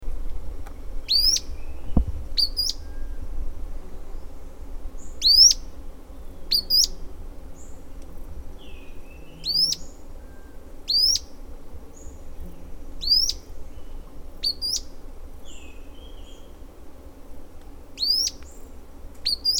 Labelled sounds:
Grey-bellied Spinetail (Synallaxis cinerascens)
- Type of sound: song
- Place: Forestal Belga (Cruce Caballero), San Pedro, Misiones, Argentina
- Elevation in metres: 420
- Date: 2019-10-19 09:00
- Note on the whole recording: BLL535-26 "AVES ARGENTINAS/AOP Inventario Fauna"